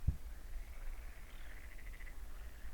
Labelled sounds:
Baillon's Crake (Zapornia pusilla)
- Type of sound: Contact call, call
- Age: adult
- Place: Arrondissement d'Abbeville (near Port-le-Grand), Somme, Hauts-de-France, France
- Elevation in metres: 0
- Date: 2021-05-30 02:06